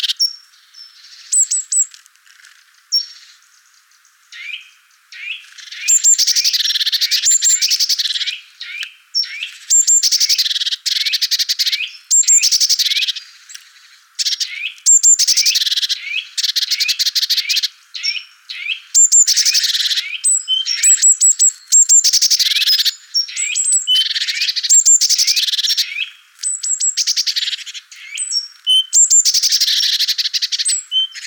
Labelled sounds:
Eurasian Blue Tit (Cyanistes caeruleus)